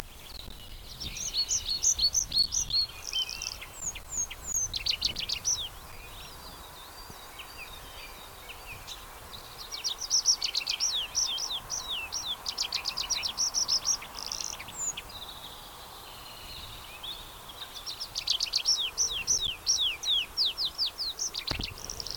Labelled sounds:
Tree Pipit (Anthus trivialis)
- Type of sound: song
- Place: Granges, District de Lebern, Soleure, Switzerland
- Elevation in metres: 1300
- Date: 2020-04-08 09:30